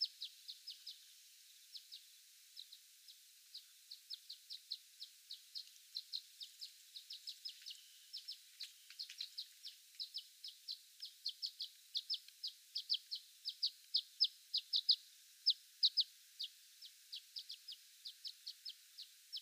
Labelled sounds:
Violet-green Swallow (Tachycineta thalassina)
- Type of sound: flight dawn song